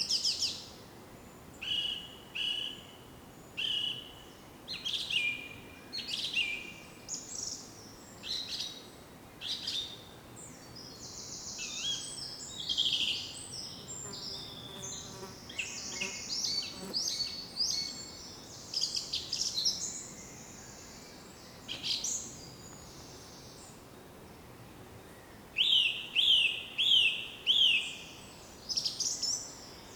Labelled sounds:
Song Thrush (Turdus philomelos)
- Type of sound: song